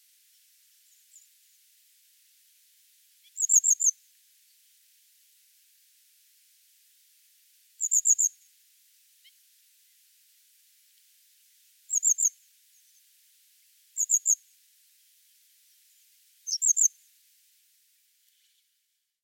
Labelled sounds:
Eastern Yellow Wagtail (Motacilla tschutschensis)